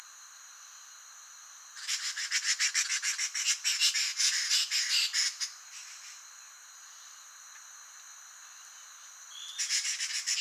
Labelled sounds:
Band-backed Wren (Campylorhynchus zonatus)
- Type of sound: call, song
- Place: UJAT Las Puertas, Centro, Tabasco, Mexico
- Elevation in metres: 10
- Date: 2023-11-15 7:46